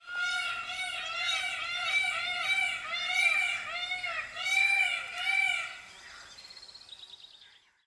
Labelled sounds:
Indian Peafowl (Pavo cristatus)
- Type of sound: call
- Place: Corno de Bico, Paredes de Coura, Viana do Castelo, Portugal
- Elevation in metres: 850
- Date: 2022-06-12 10:31
- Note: birds in reserve